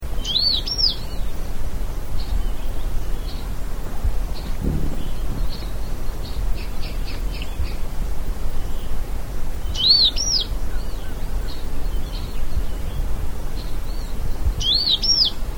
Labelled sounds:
Bolivian Brushfinch (Atlapetes rufinucha)
- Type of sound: song
- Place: Cotapata Trail (behind the petrol station), La Paz, Bolivia
- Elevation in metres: 2950
- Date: 1993-11-13 6:00